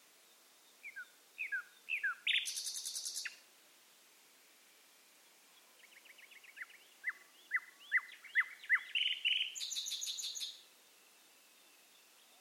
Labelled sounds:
Common Nightingale (Luscinia megarhynchos)
- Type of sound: song